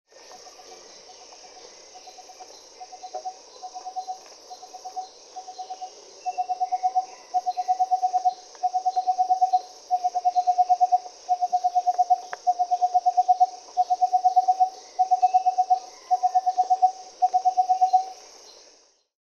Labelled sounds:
Crimson-fronted Barbet (Psilopogon rubricapillus)
- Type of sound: song
- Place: Kudawa area, Sri Lanka
- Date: 2016-04-01 7:00